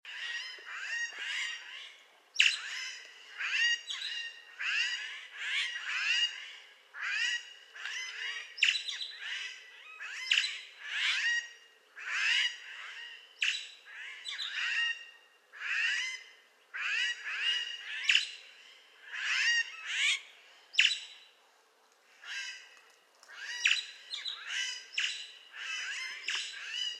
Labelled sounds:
Mexican Cacique (Cassiculus melanicterus)
- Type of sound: call
- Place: Panuco Road, Sinaloa, Mexico
- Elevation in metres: 600
- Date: 2019-04-19 06:57
- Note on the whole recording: general racket from about 15 birds together, eventually switching to a single bird after 2:40 for some complicated vocalizations; interval shortened at 4:05, after which concentrating on a different single individual; mostly cacique but overlaps with high-pitched calls of oriole and becard, for instance